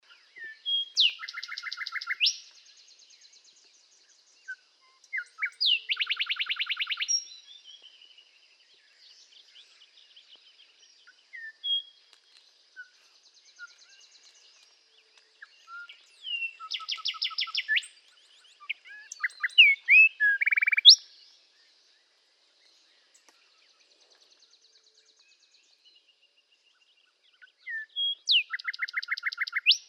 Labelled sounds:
Sinaloa Wren (Thryophilus sinaloa)
- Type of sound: song
- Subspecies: cinereus
- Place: Road to Santa Rosa at km 243 on Hwy 16, Sonora, Mexico
- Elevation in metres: 800
- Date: 2018-07-29 07:54
- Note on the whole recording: different from any recorded before; song, then some short songs or call-phrases